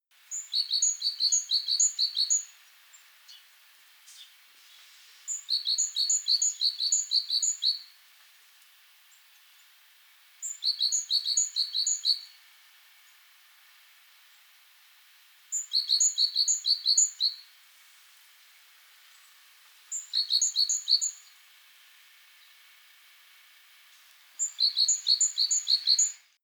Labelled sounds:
Eurasian Blue Tit (Cyanistes caeruleus)
- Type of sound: aberrant, song
- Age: adult
- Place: Kirchstr. 23, Hagenheim/Hofstetten, near Landsberg, Oberbayern, Bayern, Germany
- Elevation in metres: 650
- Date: 2021-02-01 15:34
- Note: this Blue Tit sings an aberrant song, sounds more like that of a Great Tit, but I could see it very well when singing